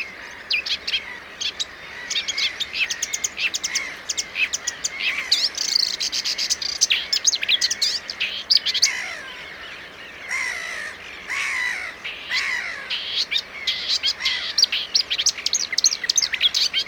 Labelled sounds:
Marsh Warbler (Acrocephalus palustris)
- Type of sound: song